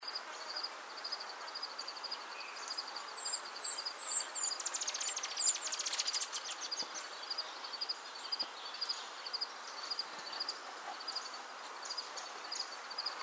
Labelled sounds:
Rufous-crowned Sparrow (Aimophila ruficeps)
- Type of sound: chatter duet
- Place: United States SW Patagonia, Arizona, United States
- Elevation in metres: 1185
- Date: 2011-08-26 07:55